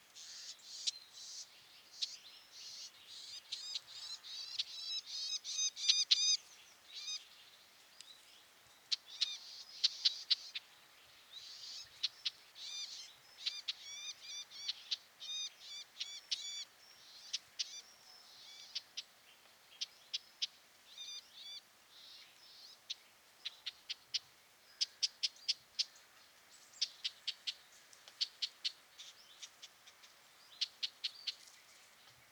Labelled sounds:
Red-backed Shrike (Lanius collurio)
- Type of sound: alarm call, begging call
- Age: adult, juvenile
- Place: Chassey, Côte-d'Or, Bourgogne-Franche-Comté, France
- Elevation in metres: 320
- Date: 2023-08-07 07:30
- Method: in the hand